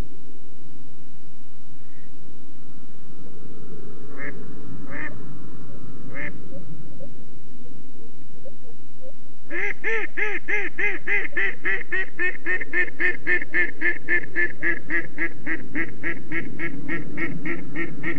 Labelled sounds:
Mallard (Anas platyrhynchos)
- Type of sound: call